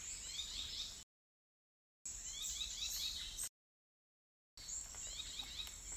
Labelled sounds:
Tawny-crowned Greenlet (Tunchiornis ochraceiceps)
- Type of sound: call
- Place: Limbo Plot, Pipeline Road, Panama
- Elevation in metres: 160
- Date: 2021-05-08 07:30
- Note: Two individuals calling while foraging